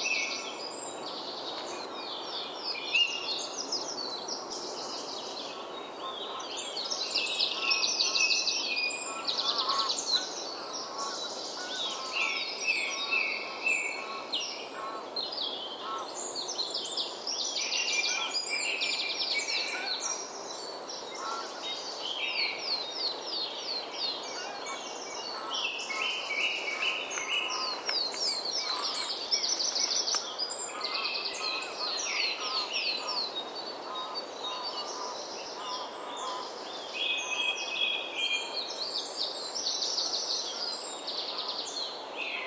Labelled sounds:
Song Thrush (Turdus philomelos)
- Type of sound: song